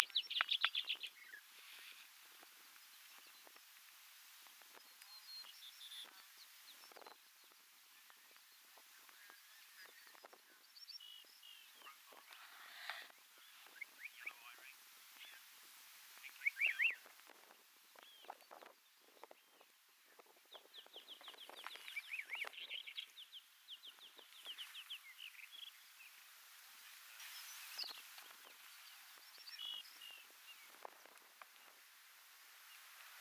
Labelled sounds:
Isabelline Wheatear (Oenanthe isabellina)
- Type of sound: song
- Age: adult
- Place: Aktogay, Raiymbek District, Almaty Province, Kazakhstan
- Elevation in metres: 1400
- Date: 2023-05-19 13:00